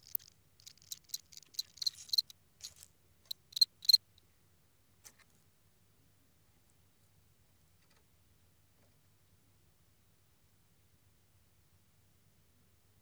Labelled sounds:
Field Cricket (Gryllus campestris)
- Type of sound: courtship song